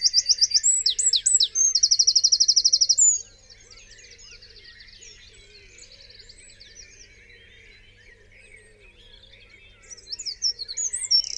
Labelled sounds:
Eurasian Wren (Troglodytes troglodytes)
- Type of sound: song